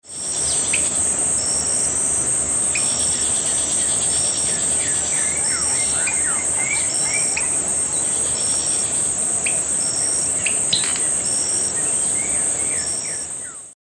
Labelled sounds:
Riverside Tyrant (Knipolegus orenocensis)
- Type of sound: song
- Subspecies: sclateri
- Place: Orellana: river island at Añangu, Ecuador
- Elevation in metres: 220
- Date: 1996-01-30 09:00